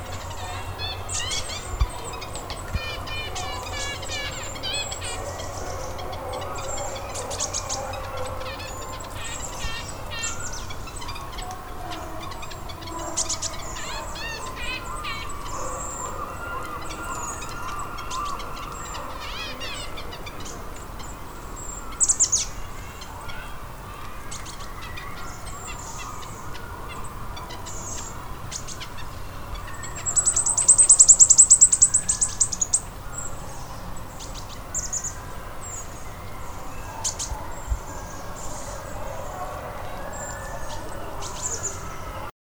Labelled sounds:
Red-breasted Nuthatch (Sitta canadensis)
- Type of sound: various calls from about 10 individuals Recorded on a Marantz PMD661 recorder using a Sennheiser ME66 microphone. playback-used:no